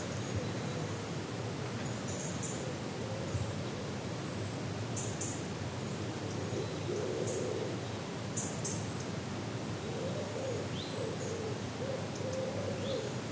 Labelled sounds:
Common Wood Pigeon (Columba palumbus)
- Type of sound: song